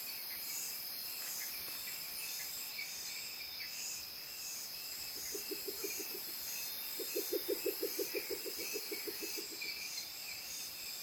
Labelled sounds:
Spectacled Owl (Pulsatrix perspicillata)